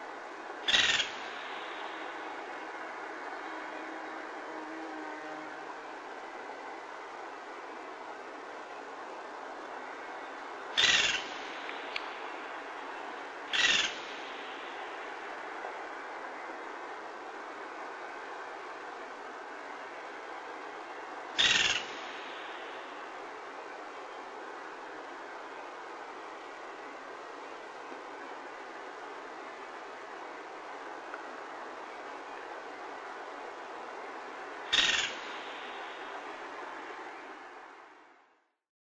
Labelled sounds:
Crimson-mantled Woodpecker (Colaptes rivolii)
- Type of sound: Song